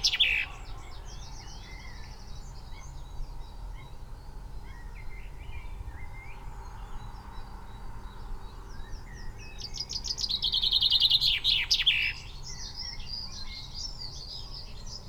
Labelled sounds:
Common Chaffinch (Fringilla coelebs)
- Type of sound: song